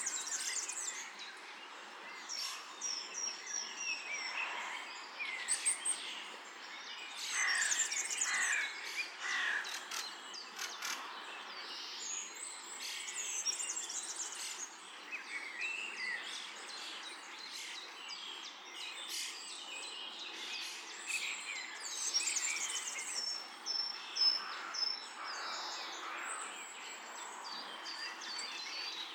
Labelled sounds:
European Serin (Serinus serinus)
- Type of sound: call